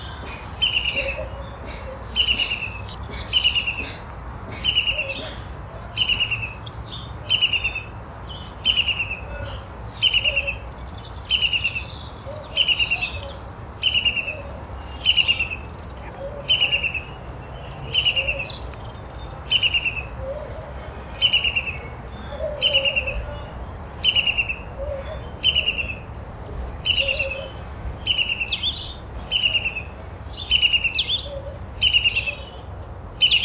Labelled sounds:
Brown-hooded Kingfisher (Halcyon albiventris)
- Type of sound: call
- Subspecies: vociferans
- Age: adult
- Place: Randburg, South Africa
- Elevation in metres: 1500
- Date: 2020-07-31 08:45